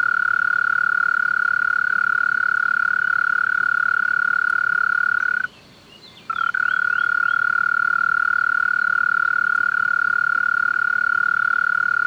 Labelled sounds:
European mole cricket (Gryllotalpa gryllotalpa)
- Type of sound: song